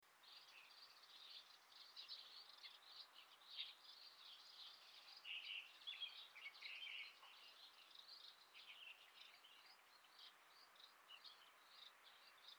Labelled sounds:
White-rumped Munia (Lonchura striata)
- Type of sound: call
- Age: adult
- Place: Yexie, Songjiang, Shanghai, China
- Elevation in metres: 0
- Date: 2018-11-24 08:59
- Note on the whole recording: 一群10个